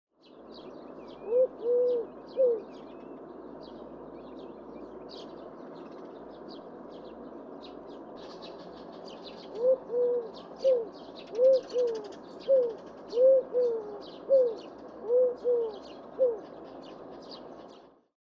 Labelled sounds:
Eurasian Collared Dove (Streptopelia decaocto)
- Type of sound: song
- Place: Farmland around Ruoqiang, Xingjiang, China
- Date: 2019-07-20 08:30